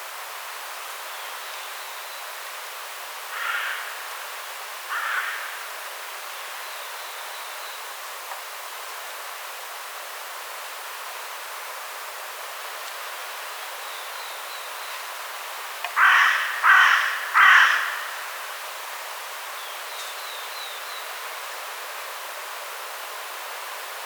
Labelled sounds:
Carrion Crow (Corvus corone)
- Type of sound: call